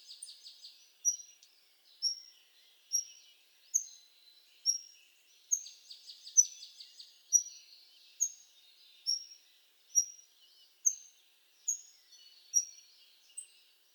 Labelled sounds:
Blue-throated Mountaingem (Lampornis clemenciae)
- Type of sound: song